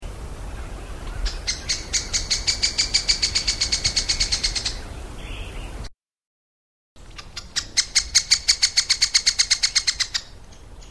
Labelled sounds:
Buff-browed Foliage-gleaner (Syndactyla rufosuperciliata)
- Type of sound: song
- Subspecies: oleaginea
- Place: Río Escalera lower camp, Tariquia, Tarija, Bolivia
- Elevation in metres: 2000
- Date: 1992-10-02 9:00
- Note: Both are of the same bird